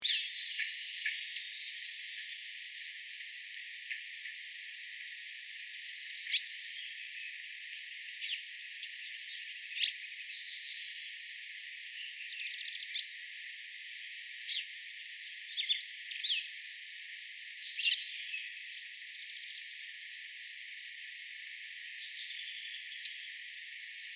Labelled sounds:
Crimson-breasted Finch (Rhodospingus cruentus)
- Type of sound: song
- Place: Ayampe, Manabi, Ecuador
- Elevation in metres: 50
- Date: 2008-01-15 16:00